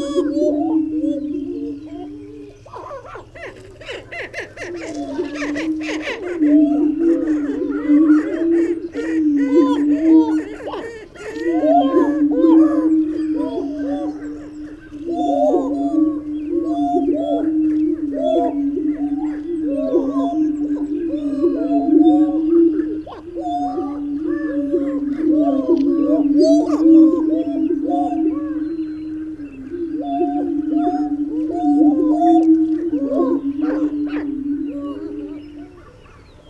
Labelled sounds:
Greater Prairie Chicken (Tympanuchus cupido)